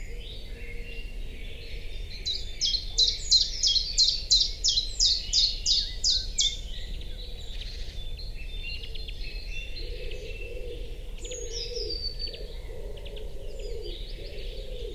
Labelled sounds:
Common Chiffchaff (Phylloscopus collybita)
- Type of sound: song